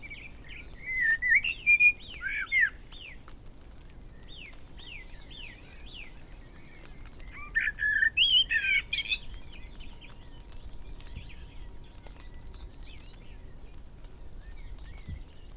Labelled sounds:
Common Blackbird (Turdus merula)
- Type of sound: song